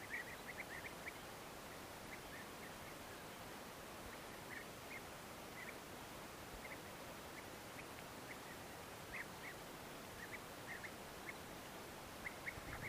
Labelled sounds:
European Bee-eater (Merops apiaster)